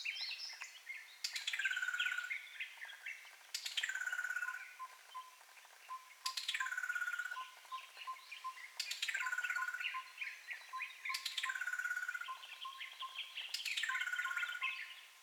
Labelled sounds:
Lühder's Bushshrike (Laniarius luehderi)
- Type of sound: song
- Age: adult
- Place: Rondo Retreat, Kakamega Forest, Kakamega County, Kenya
- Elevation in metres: 1600
- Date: 2019-03-13 14:29
- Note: Bird perched about 6 feet from the ground in canopy forest. Recording extracted from video. Amplified and high pass filter applied to reduce camera noise using Audacity